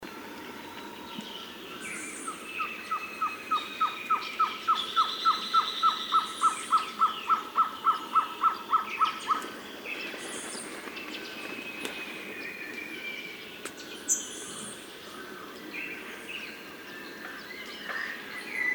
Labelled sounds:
Surucua Trogon (Trogon surrucura)
- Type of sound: song
- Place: Intervales State Park. Carmo road, Brazil
- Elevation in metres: 900
- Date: 2003-10-08 07:33